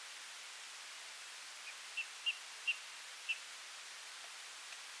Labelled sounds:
Water Rail (Rallus aquaticus)
- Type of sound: nocturnal flight call
- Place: Belton Woods, Grantham, United Kingdom
- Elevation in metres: 130
- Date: 2021-03-20 03:00